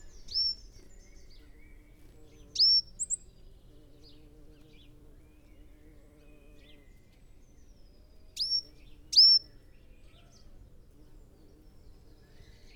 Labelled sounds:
Coal Tit (Periparus ater)
- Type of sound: call
- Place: Ryedale District (near Helperthorpe), North Yorkshire, England, United Kingdom
- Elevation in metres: 80
- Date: 2017-03-26 08:11